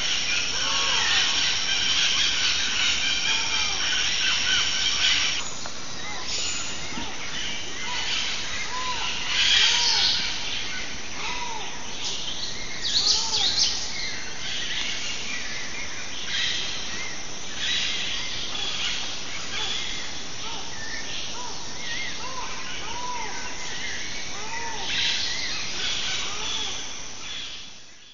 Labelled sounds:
Collared Forest Falcon (Micrastur semitorquatus)
- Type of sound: call